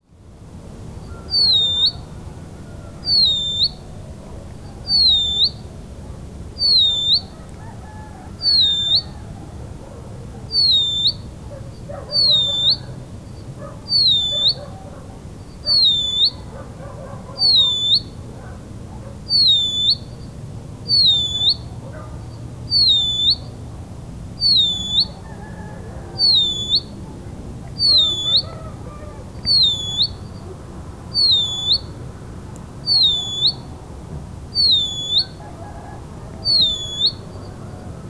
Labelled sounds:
Band-winged Nightjar (Systellura longirostris)
- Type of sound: flight call, song
- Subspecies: longirostris
- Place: Serra dos Cocais, Valinhos, São Paulo, Brazil
- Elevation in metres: 800
- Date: 2020-06-13 06:00